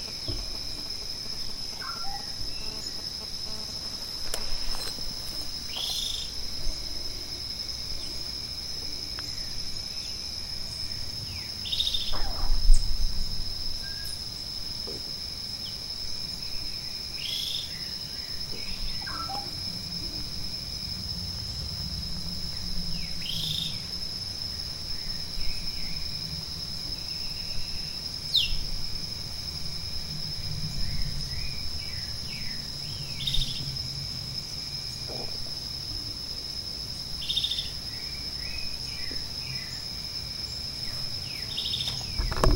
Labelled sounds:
Black-bellied Wren (Pheugopedius fasciatoventris)
- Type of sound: song